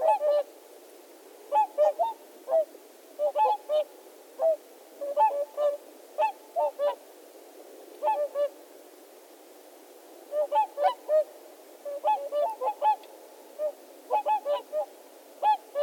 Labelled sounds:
Whooper Swan (Cygnus cygnus)